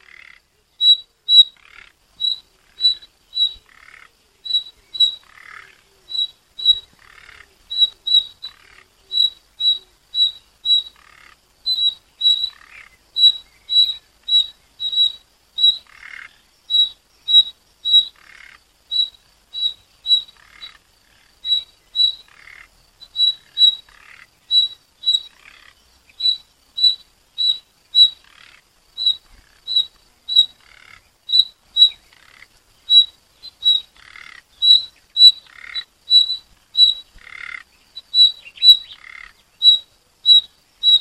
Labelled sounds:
Common Nightingale (Luscinia megarhynchos)
- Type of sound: call